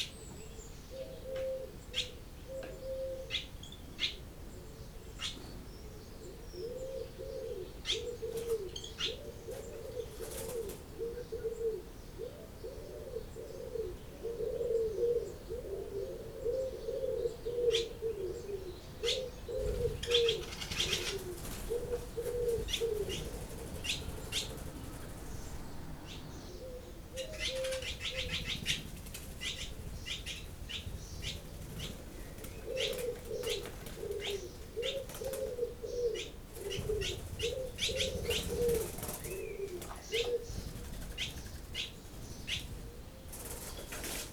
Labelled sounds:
Barn Swallow (Hirundo rustica)
- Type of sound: call